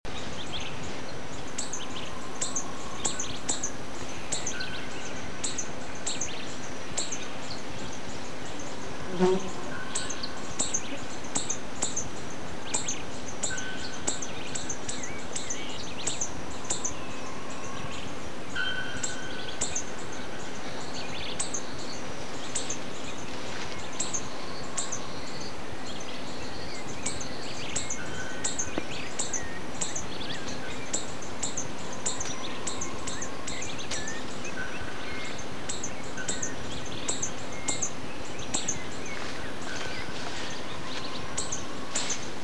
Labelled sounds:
Green-crowned Plovercrest (Stephanoxis lalandi)
- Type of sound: lekking
- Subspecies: loddigesii
- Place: Parque Estadual Intervales, SP, Brazil